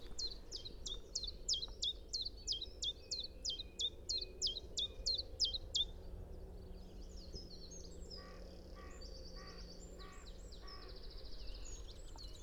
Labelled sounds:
Common Chiffchaff (Phylloscopus collybita)
- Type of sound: song
- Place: Ryedale District (near Helperthorpe), North Yorkshire, England, United Kingdom
- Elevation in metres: 80
- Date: 2017-04-15 07:17
- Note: Chiffchaff song ... not filtered ... parabolic ... background noise ... recorded close to nest site